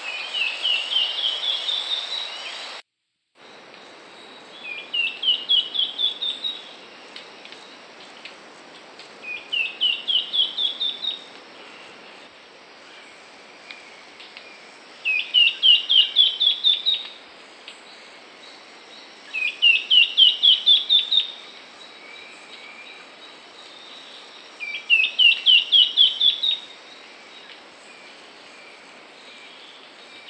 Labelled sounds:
Long-winged Antwren (Myrmotherula longipennis)
- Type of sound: song